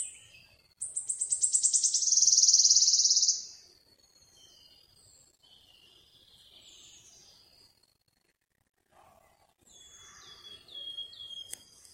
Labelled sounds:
Wood Warbler (Phylloscopus sibilatrix)
- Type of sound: call, song
- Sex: male
- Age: adult
- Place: Böblingen (near Magstadt), Stuttgart, Baden-Württemberg, Germany
- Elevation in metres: 480
- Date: 2022-05-28 11:06